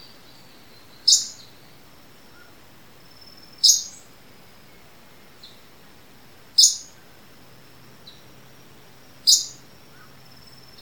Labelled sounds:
Yellow-lored Tody-Flycatcher (Todirostrum poliocephalum)
- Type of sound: call